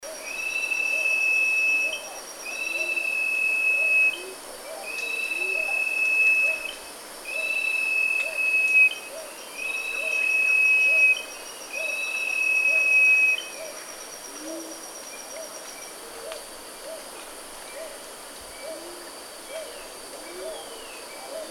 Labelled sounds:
Solomons Monarch (Symposiachrus barbatus)
- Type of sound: call
- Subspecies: barbatus
- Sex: male
- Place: Chupukama Ridge Guadalcanal 1320m, Solomon Islands
- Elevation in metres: 1320
- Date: 2015-09-15 08:48
- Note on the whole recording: Same bird as XC284106 [Thanks to AMNH for allowing me to join their CEPF-funded expedition]